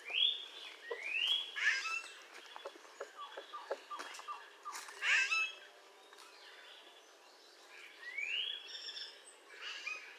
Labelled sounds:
Mexican Cacique (Cassiculus melanicterus)
- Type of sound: call